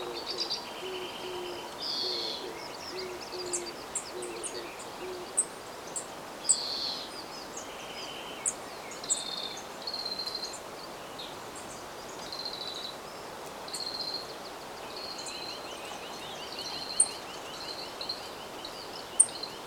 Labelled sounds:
Grey-capped Greenfinch (Chloris sinica)